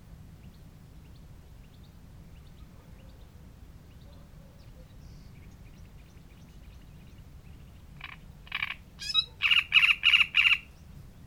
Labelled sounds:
Great Reed Warbler (Acrocephalus arundinaceus)
- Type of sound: song